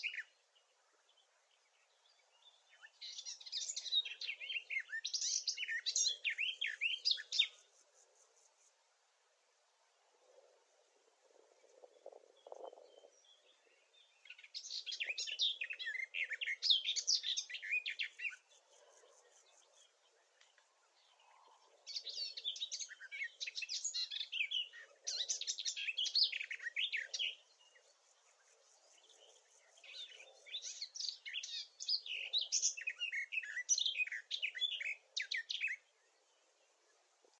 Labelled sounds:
Garden Warbler (Sylvia borin)
- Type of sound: song